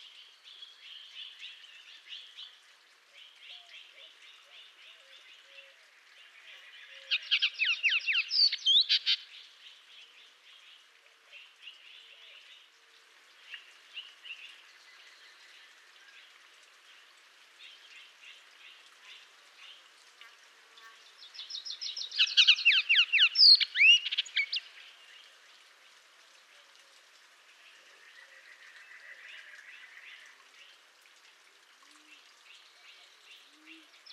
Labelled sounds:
Bullock's Oriole (Icterus bullockii)
- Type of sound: song